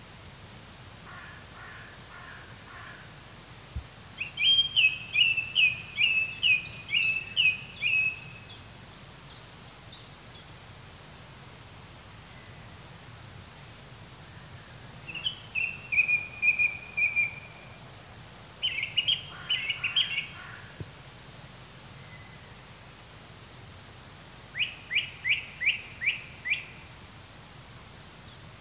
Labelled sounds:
Song Thrush (Turdus philomelos)
- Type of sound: song